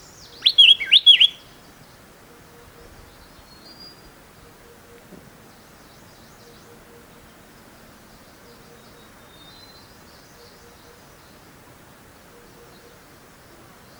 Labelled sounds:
Tawny-breasted Wren-Babbler (Spelaeornis longicaudatus)
- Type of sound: song